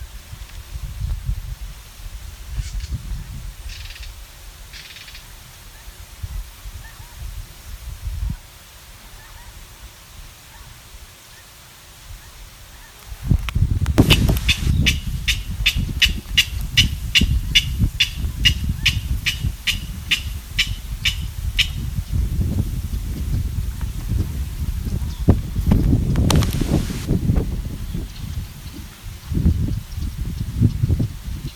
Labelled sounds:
King Rail (Rallus elegans)
- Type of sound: call